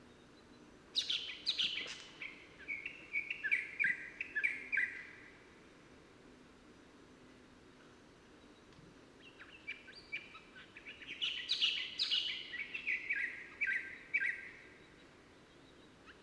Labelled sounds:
Bronzed Drongo (Dicrurus aeneus)
- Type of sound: song
- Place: Nanheng, Taiwan
- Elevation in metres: 1500
- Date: 2021-02-24 17:00